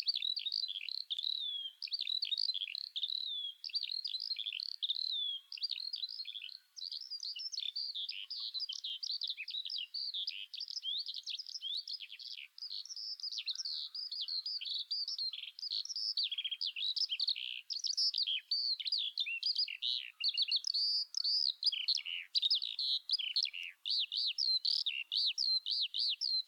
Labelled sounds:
Eurasian Skylark (Alauda arvensis)
- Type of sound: song